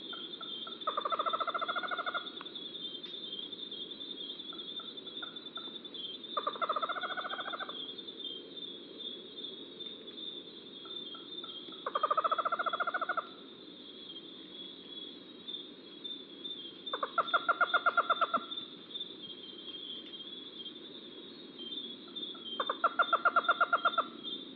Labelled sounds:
Flores Scops Owl (Otus alfredi)
- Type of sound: call
- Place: Poco Ranaka, Kabupaten Manggarai Timur, Nusa Tenggara Timur, Indonesia
- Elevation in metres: 2000
- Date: 2017-06-28 20:30